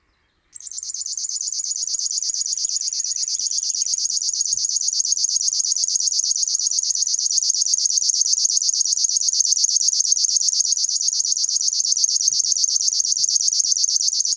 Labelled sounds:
River Warbler (Locustella fluviatilis)
- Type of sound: song